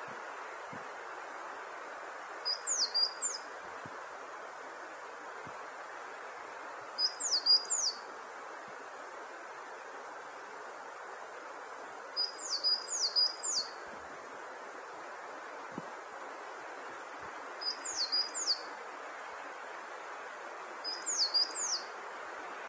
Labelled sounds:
Coal Tit (Periparus ater)
- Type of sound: call